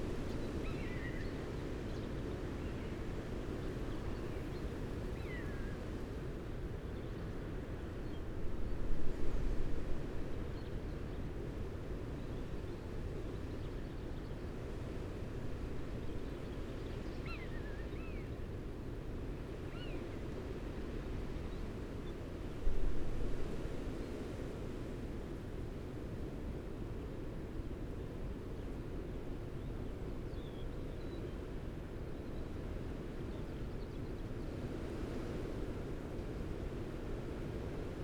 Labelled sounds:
Common Buzzard (Buteo buteo)